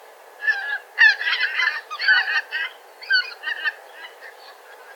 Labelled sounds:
Greater White-fronted Goose (Anser albifrons)
- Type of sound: flight call
- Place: Greifswald, Mecklenburg-Vorpommern, Germany
- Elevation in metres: 0
- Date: 2020-11-15 09:30
- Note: Tascam DR-100 MKIII + Sennheiser MK-400; pegel triggered at -24dB; wav: 48kHz 24bit; mp3: 320 kBps, HP500Hz24dB, NR12dB